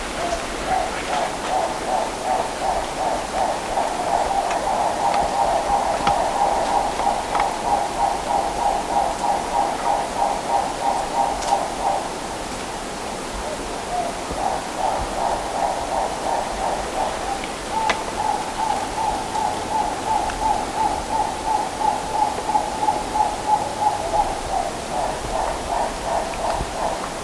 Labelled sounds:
Livingstone's Turaco (Tauraco livingstonii)
- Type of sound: song
- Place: Oriole finch (fly camp) Chita Forest, southern Udzungwa Scarp, Tanzania
- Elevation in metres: 1573
- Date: 2019-07-16 12:27